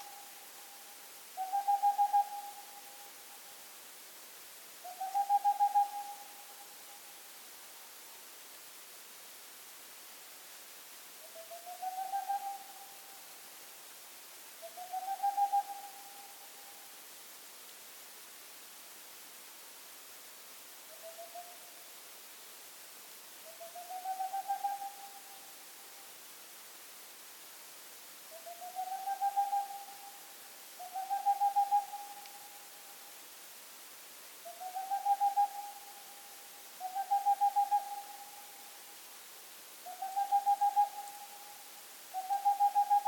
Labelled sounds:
Boreal Owl (Aegolius funereus)
- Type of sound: song